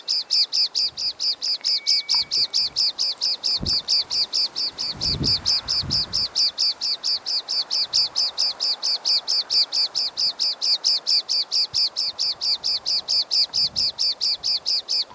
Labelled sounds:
Rufous-eared Warbler (Malcorus pectoralis)
- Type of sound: call